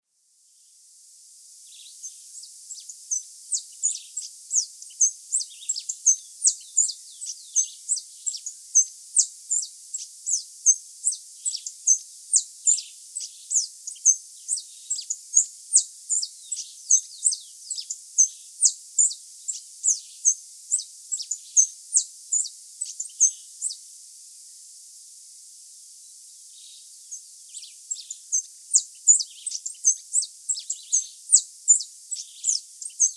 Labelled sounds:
Buff-throated Warbling Finch (Microspingus lateralis)
- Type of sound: song
- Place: Condo Diablo, Brazil